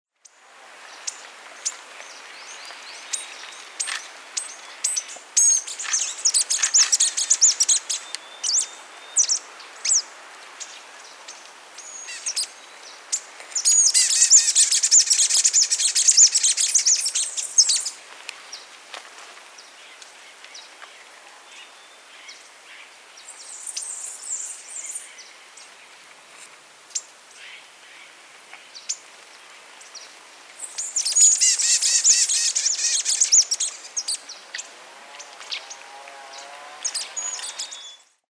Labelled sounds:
Black-capped Warbling Finch (Microspingus melanoleucus)
- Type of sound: call, song
- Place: Florida, Santa Cruz, Bolivia
- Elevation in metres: 1800
- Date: 2016-09-07 16:00
- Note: Chatter calls after playback from a group of three birds; most vocal bird flew up with undulating flight (exaggeratedly so?) to dead branches of tall dead tree about 8m up around cattle corral